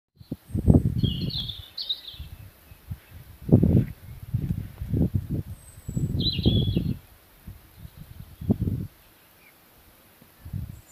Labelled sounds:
European Robin (Erithacus rubecula)
- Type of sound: Wind, song
- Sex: female
- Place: Saint-Quay-Portrieux, Côtes-d'Armor, Bretagne, France
- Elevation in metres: 40